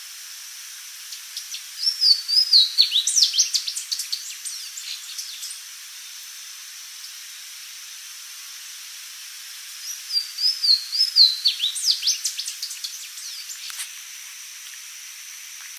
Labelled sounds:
Louisiana Waterthrush (Parkesia motacilla)